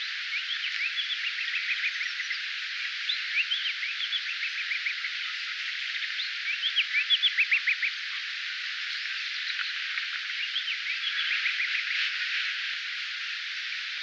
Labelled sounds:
White-browed Scrub Robin (Cercotrichas leucophrys)
- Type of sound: song
- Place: Babati, Manyara Region, Tanzania
- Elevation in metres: 950
- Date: 2018-06-13 12:00
- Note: At a picnic stop on the road to Tarangire. Thank you for help. Bernard ID by James Bradley